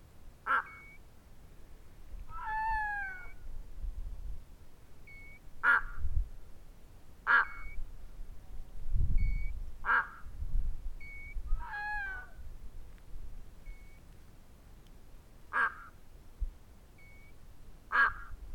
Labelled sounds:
Red-throated Loon (Gavia stellata)
- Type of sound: alarm call